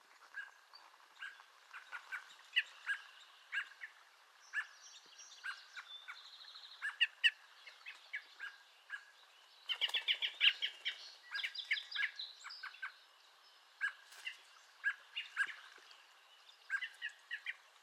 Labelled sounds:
American Robin (Turdus migratorius)